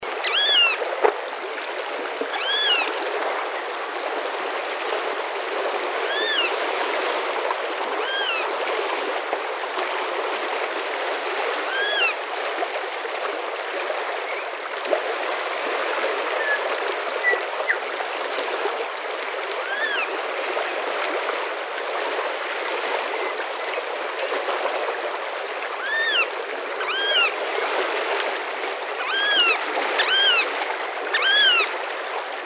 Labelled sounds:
Variable Oystercatcher (Haematopus unicolor)
- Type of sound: call
- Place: Akaroa, Canterbury, New Zealand
- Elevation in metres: 0
- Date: 2014-12-05 19:30